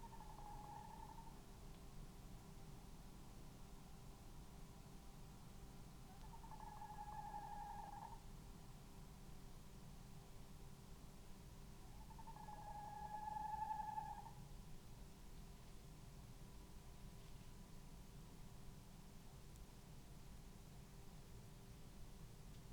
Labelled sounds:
Tawny Owl (Strix aluco)